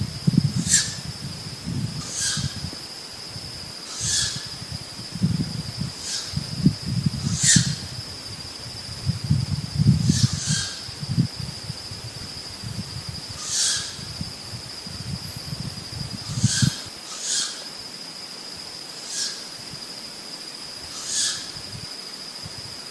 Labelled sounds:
Omani Owl (Strix butleri)
- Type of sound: call